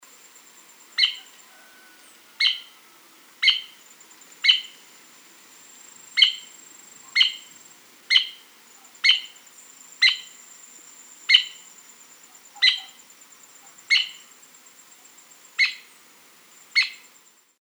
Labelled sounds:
Pale-legged Hornero (Furnarius leucopus)
- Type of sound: call
- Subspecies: assimilis
- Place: Boa Nova, BA - dry forest, Brazil
- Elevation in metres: 740
- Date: 1999-05-11 15:57